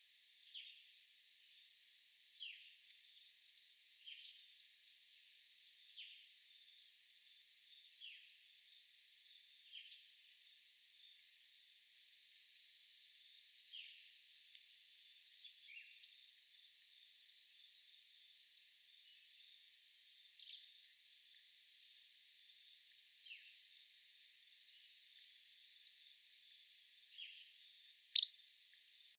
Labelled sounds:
Buff-breasted Flycatcher (Empidonax fulvifrons)